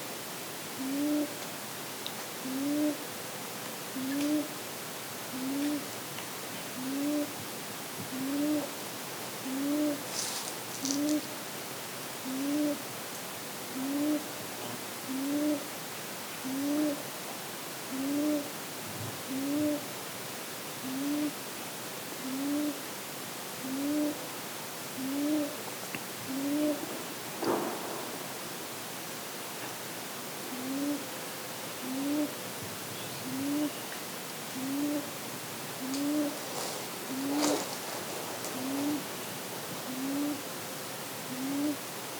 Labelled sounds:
Lemon Dove (Columba larvata)
- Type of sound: call